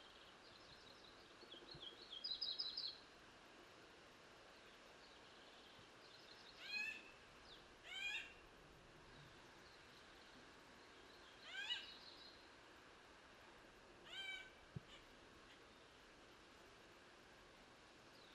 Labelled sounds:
Acorn Woodpecker (Melanerpes formicivorus)